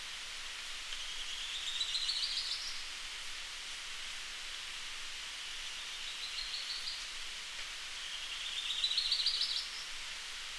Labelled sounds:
Wedge-billed Woodcreeper (Glyphorynchus spirurus)
- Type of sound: call
- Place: Amagusa Reserve Pichincha, Ecuador
- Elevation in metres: 1300
- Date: 2023-11-17 13:55